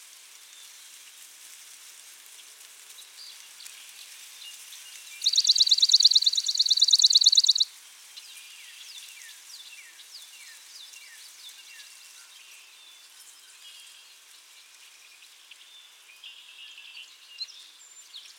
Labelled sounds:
Swamp Sparrow (Melospiza georgiana)
- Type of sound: song